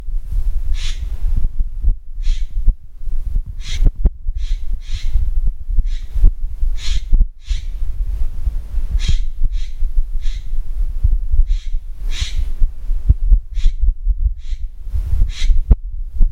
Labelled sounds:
Unicolored Jay (Aphelocoma unicolor)
- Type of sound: call
- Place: Estación de redeo, Mogotón, Nueva Segovia, Nicaragua
- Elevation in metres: 2000
- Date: 2018-05-13 17:00